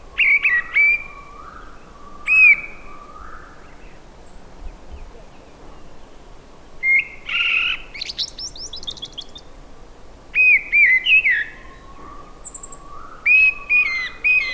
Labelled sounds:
Grey-winged Blackbird (Turdus boulboul)
- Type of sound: song